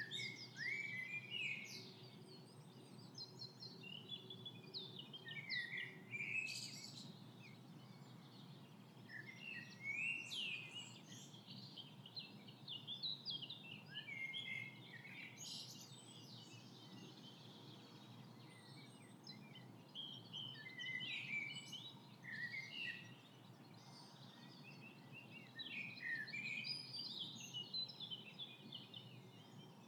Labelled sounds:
Common Blackbird (Turdus merula)
- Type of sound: song